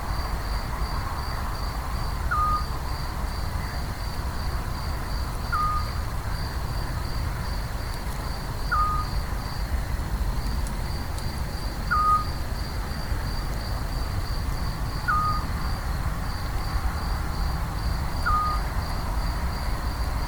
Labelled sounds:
Eurasian Scops Owl (Otus scops)
- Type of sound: song